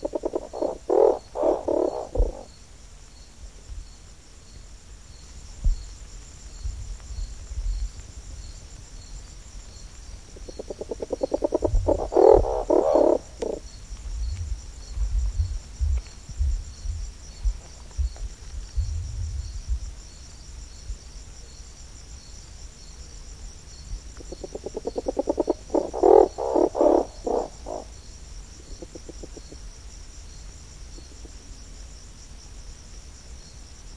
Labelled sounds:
Chaco Owl (Strix chacoensis)
- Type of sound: song